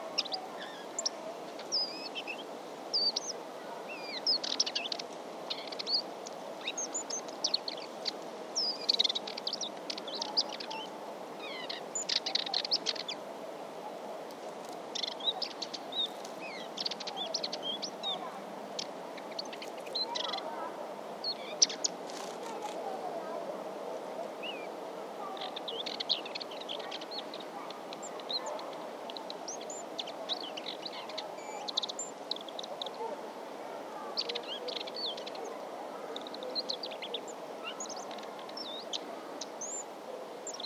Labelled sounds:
Dartford Warbler (Curruca undata)